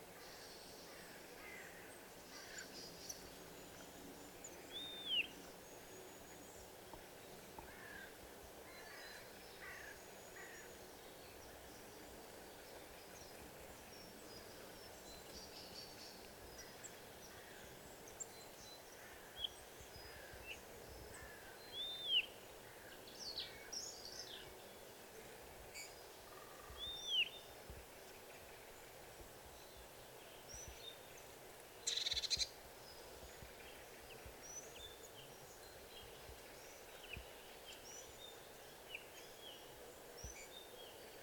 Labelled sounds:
Eurasian Bullfinch (Pyrrhula pyrrhula)